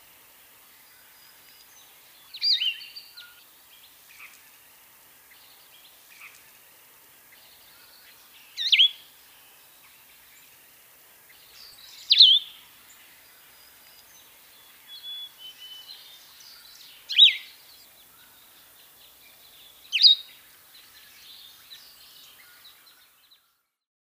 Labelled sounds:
Cassin's Vireo (Vireo cassinii)
- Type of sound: song